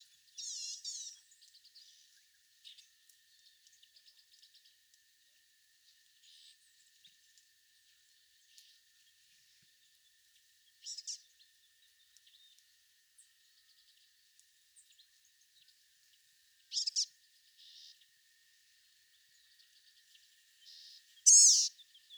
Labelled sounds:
Blue-grey Gnatcatcher (Polioptila caerulea)
- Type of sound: subsong
- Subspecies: nelsoni
- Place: San Pablo Etla, San Pablo Etla, Oaxaca, Mexico
- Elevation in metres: 1900
- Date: 2021-04-16 09:30